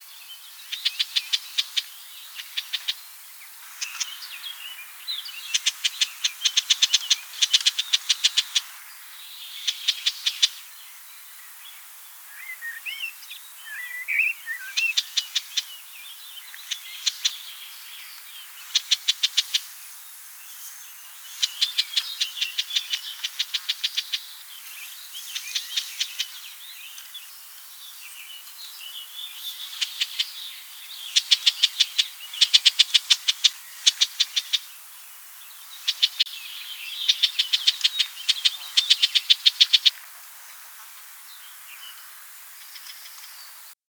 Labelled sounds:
Red-backed Shrike (Lanius collurio)
- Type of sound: alarm call, call
- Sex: female
- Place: Kiesgrube Memming/Egelsee, Hofstetten near Landsberg/Lech, Oberbayern, Bayern, Germany
- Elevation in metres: 700
- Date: 2022-06-22 07:10
- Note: a pair of adult and at least 3 just fledged Lanius collurio, from time to time being feeded. The male is often to see, the juveniles and the female are mostly hided